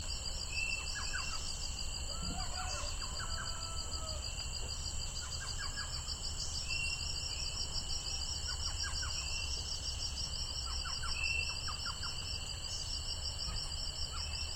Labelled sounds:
Elf Owl (Micrathene whitneyi)
- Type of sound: song
- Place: Presa de los carros, Chietla, Puebla, Mexico
- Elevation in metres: 1100
- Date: 2016-07-14 06:30
- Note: wildtronics mono amplified DR05 tripod Rooster